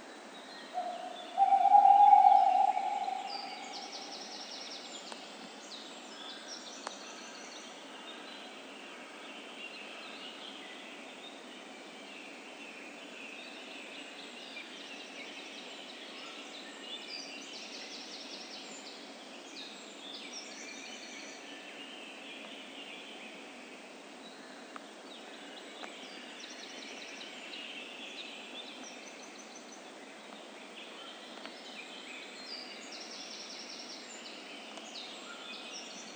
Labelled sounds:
Tawny Owl (Strix aluco)
- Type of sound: song